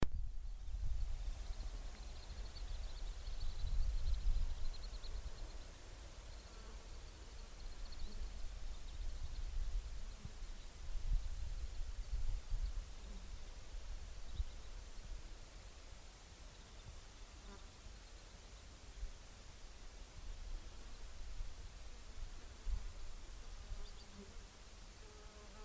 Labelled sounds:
Alpine Swift (Tachymarptis melba)
- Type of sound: flight call
- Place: Sobrarbe (near Puyarruego), Huesca, Aragón, Spain
- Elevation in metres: 650
- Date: 2015-08-01 00:00